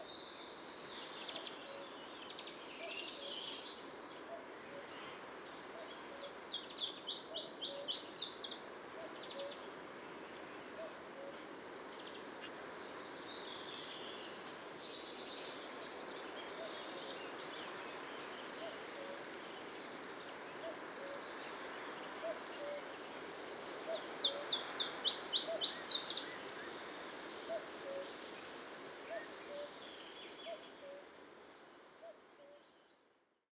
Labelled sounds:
Iberian Chiffchaff (Phylloscopus ibericus)
- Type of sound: song